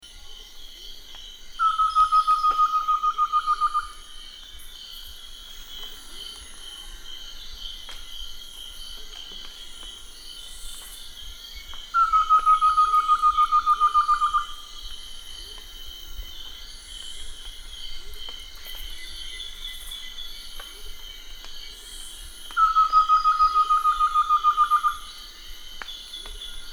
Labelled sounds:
Amazonian Pygmy Owl (Glaucidium hardyi)
- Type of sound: song
- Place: Porto Velho, Rondônia, Brazil
- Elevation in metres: 140
- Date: 2015-08-07 05:30